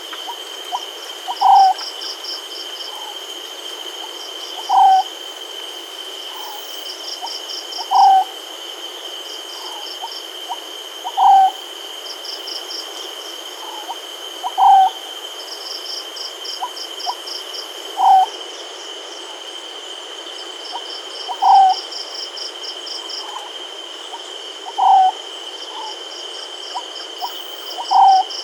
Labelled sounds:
Oriental Scops Owl (Otus sunia)
- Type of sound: song